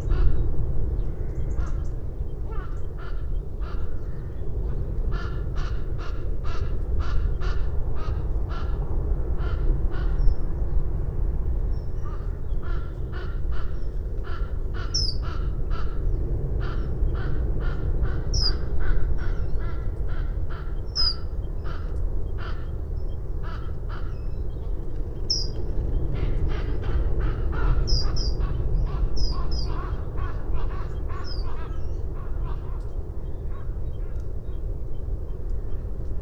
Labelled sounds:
Northern Raven (Corvus corax)